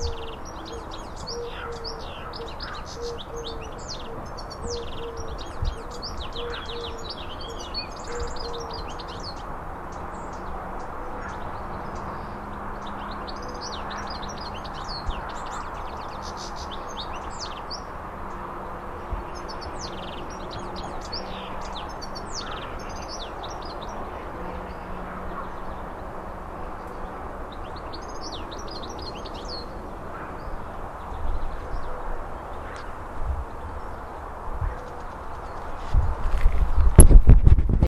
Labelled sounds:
European Goldfinch (Carduelis carduelis)